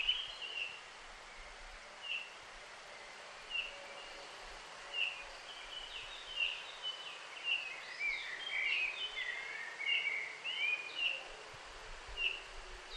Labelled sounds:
Eurasian Bullfinch (Pyrrhula pyrrhula)
- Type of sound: call